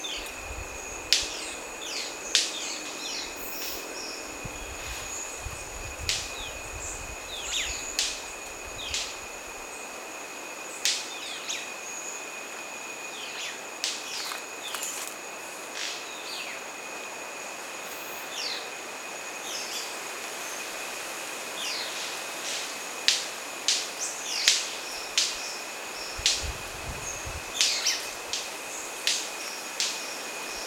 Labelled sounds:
White-collared Manakin (Manacus candei)
- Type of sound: song
- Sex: male
- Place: Bijagua de Upala, Provincia de Alajuela, Costa Rica
- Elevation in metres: 500
- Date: 2019-03-10 08:00
- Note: 15 birds present at lek, mostly males